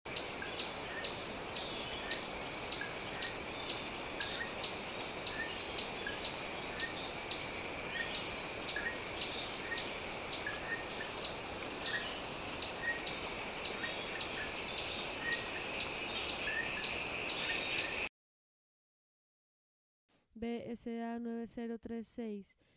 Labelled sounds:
Common Bush Tanager (Chlorospingus flavopectus)